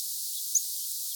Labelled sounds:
Myrtle Warbler (Setophaga coronata)
- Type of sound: flight call
- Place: Sandy Hook, Monmouth Co., NJ, United States
- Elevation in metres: 0
- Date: 2022-01-28 08:00